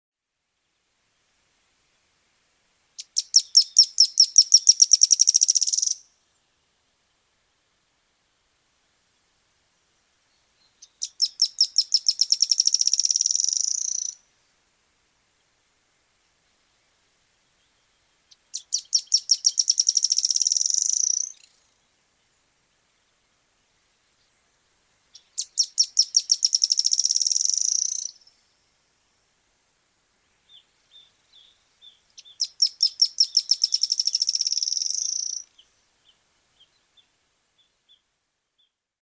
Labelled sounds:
Straight-billed Reedhaunter (Limnoctites rectirostris)
- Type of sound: song
- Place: Alrededores desembocadura arroyo Maldonado, Maldonado, Uruguay
- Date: 2005-02-17